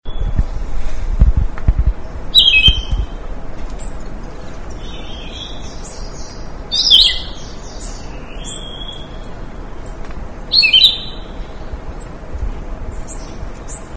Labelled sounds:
Andean Solitaire (Myadestes ralloides)
- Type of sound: song
- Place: FARALLON DE MEDINA, Colombia
- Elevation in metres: 2200
- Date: 2009-04-16 07:00